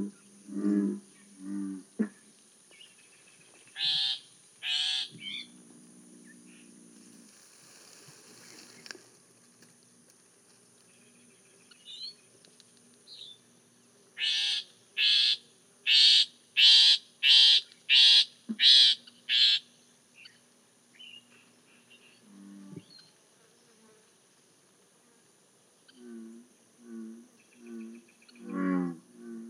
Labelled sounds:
Loggerhead Shrike (Lanius ludovicianus)
- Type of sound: call